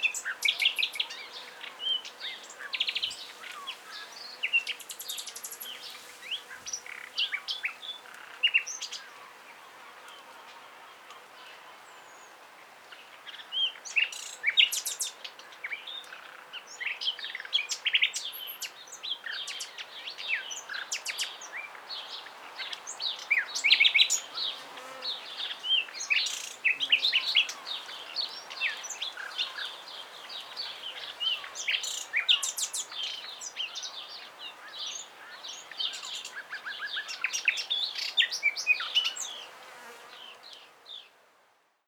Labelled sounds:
Common Nightingale (Luscinia megarhynchos)
- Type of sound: song